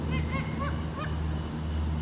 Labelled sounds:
Great Horned Owl (Bubo virginianus)
- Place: Broomfield, Broomfield County, Colorado, United States
- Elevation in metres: 1600
- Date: 2022-07-15 19:00
- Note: Heard this outside my bedroom window in a suburban development. Close proximity to grassland and some wetland